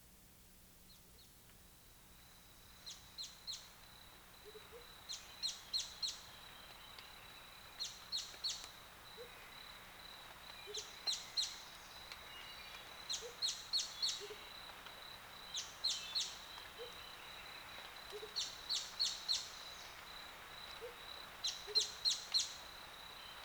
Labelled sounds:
Streak-capped Treehunter (Thripadectes virgaticeps)
- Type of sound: song
- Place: Bremen-Cuchillas, Vereda Cruces, Filandia, Quindío, Colombia
- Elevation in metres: 1890
- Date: 2009-04-08 06:16
- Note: En Cañada. OHM058A0653